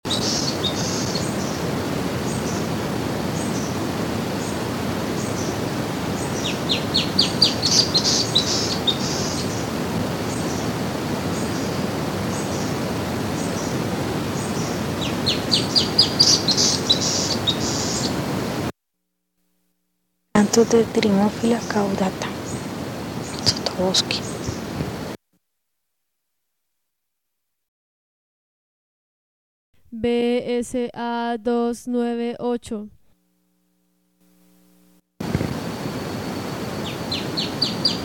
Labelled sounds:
East Andean Antbird (Drymophila caudata)
- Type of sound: song
- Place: PNN Picachos, río Pato cuenca alta, Colombia
- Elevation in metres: 1300
- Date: 1997-11-01